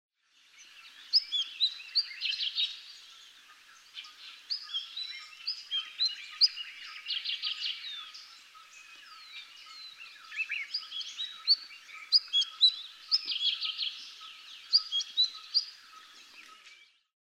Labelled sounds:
Anchieta's Sunbird (Anthreptes anchietae)
- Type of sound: song
- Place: Mutinondo Wilderness area, Northern Province, Zambia
- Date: 2016-09-13 06:30
- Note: Day-time song